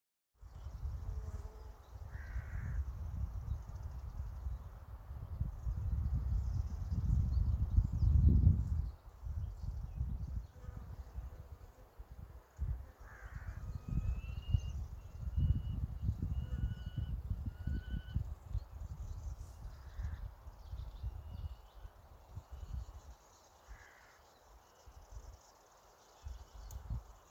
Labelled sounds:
Eurasian Jay (Garrulus glandarius)
- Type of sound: call, imitation
- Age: adult
- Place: Castelsilano, Provincia di Crotone, Calabria, Italy
- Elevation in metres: 900
- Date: 2022-05-12 13:00